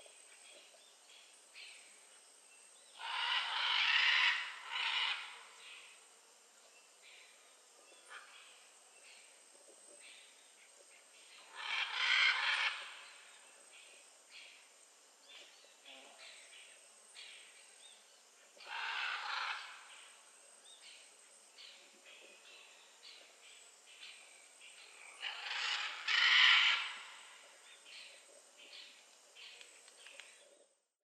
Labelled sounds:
Scarlet Macaw (Ara macao)
- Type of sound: call